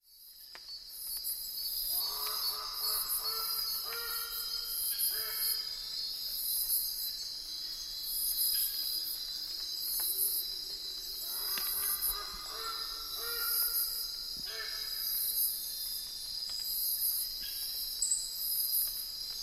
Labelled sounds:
Black-billed Brushturkey (Talegalla fuscirostris)
- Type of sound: call
- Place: Kwatu Lodge, Ketu River (Elevala River tributary), Western Province, Papua New Guinea
- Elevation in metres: 40
- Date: 2017-07-30 06:00
- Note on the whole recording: Calling before dawn in forest near camp. Not seen